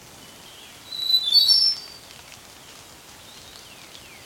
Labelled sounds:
White-tailed Robin (Myiomela leucura)
- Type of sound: song
- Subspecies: montium
- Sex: male
- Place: Taiwan, Nantou County, Taiwan Province
- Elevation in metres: 1100
- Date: 1983-03-29 07:30
- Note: One male in dense bamboo stands, dripping after rain